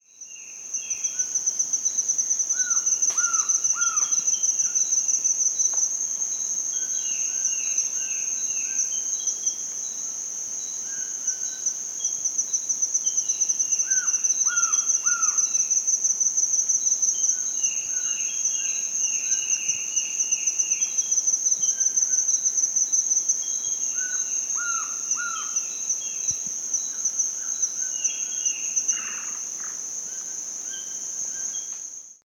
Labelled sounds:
Black-throated Trogon (Trogon rufus)
- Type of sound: flight call, song
- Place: Porto Alegre camp -- Biological Dynamics of Forest Fragments Project, Brazil
- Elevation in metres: 130
- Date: 2018-07-05 06:08